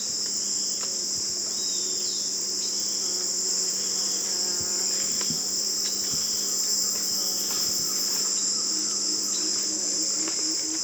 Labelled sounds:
Black-girdled Barbet (Capito dayi)